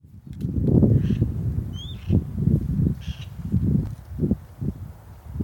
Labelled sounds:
White-tailed Kite (Elanus leucurus)
- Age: juvenile
- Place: Lobos Creek Valley Trail, San Francisco County, California, United States
- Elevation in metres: 30
- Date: 2021-07-26 15:54
- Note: A juvenile White-tailed Kite vocalizing while perched on the top of a Monterey Pine tree. This audio clip was recorded with a mobile phone on a windy and cloudy afternoon. Additional documentation (after the recording was made) can be found on my iNaturalist observation